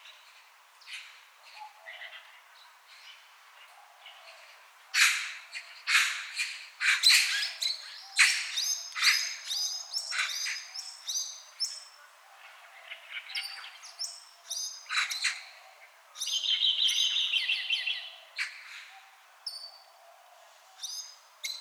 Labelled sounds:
Oriental Magpie (Pica serica)
- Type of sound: call
- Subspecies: serica
- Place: Tianlin Community, Shanghai, China
- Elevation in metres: 10
- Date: 2021-05-05 07:30
- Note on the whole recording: Tascam DR-44WL perhaps had conflicts with Chinese Blackbirds during that period, also see XC711227 and XC711229